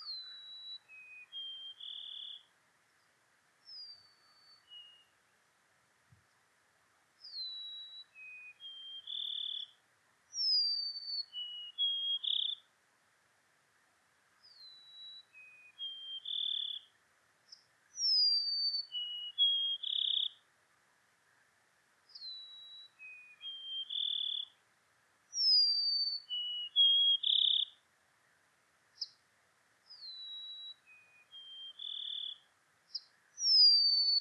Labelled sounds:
Golden-crowned Sparrow (Zonotrichia atricapilla)
- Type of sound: song